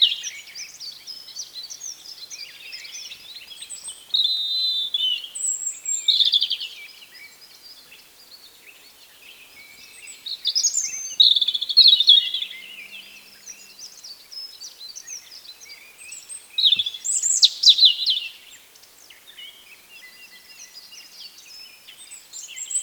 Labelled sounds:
European Robin (Erithacus rubecula)
- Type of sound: song